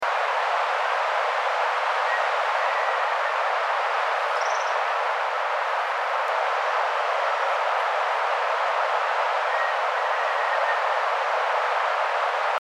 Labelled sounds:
Black-faced Antthrush (Formicarius analis)
- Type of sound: song
- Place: Distrito de Chanchamayo (near Garibaldi), Chanchamayo, Junín, Peru
- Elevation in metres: 1000
- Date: 2013-10-07 06:54